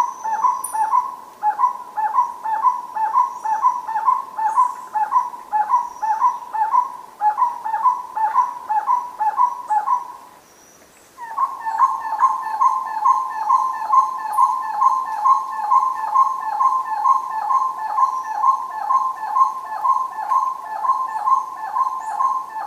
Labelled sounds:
Spot-winged Wood Quail (Odontophorus capueira)
- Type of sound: song